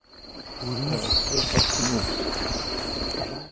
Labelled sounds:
Tepui Brushfinch (Atlapetes personatus)
- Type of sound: song
- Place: La Escalera, Bolívar, Venezuela
- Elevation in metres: 1400
- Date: 2015-02-10 09:30
- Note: Si ya te vi - song